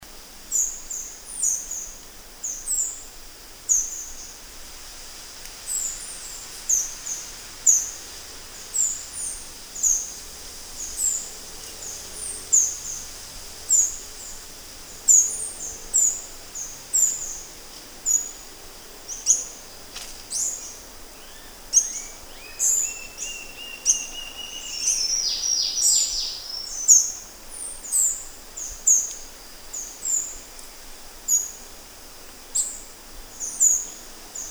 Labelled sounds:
Seven-colored Tanager (Tangara fastuosa)
- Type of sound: canto
- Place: Mata do Pau Ferro, Areia-PB, Paraíba, Brazil
- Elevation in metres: 615
- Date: 2014-10-15 08:05